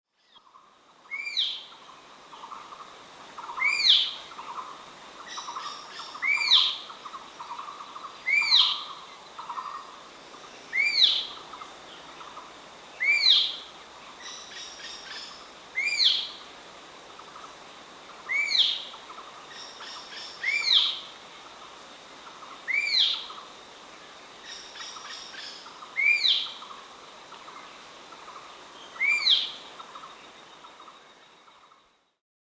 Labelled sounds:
Red-billed Scimitar Babbler (Pomatorhinus ochraceiceps)
- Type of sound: song
- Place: Ta Nung Valley, Vietnam
- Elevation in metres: 1400